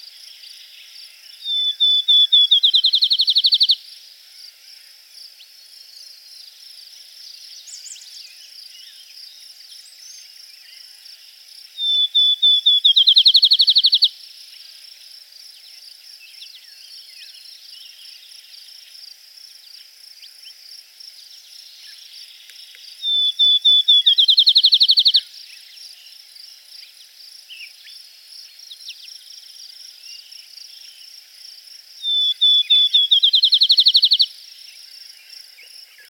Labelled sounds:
Field Sparrow (Spizella pusilla)
- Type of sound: song